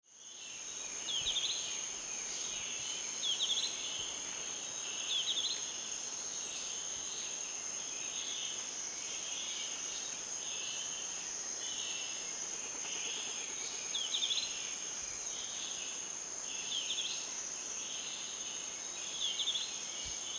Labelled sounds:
Guianan Tyrannulet (Zimmerius acer)
- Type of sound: dawn song
- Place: Régina, grande Montagne tortue Bélizon, French Guiana
- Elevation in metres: 300
- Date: 2010-09-23